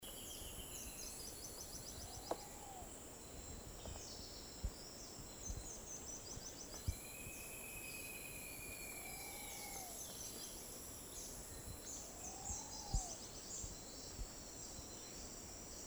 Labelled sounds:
Grey Elaenia (Myiopagis caniceps)
- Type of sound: song
- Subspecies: parambae
- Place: 20km NNE Pedro Vicente Maldonado, Imbabura, Ecuador
- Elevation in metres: 500
- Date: 1997-07-14 09:35
- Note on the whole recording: Natural song from bird in canopy